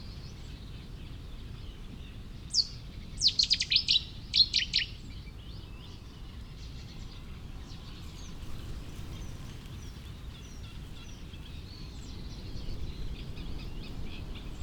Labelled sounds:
Cetti's Warbler (Cettia cetti)
- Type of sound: song
- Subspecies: cetti
- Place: Mendip District, (near Westhay), Somerset, England, United Kingdom
- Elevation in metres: 0
- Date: 2019-04-28 07:19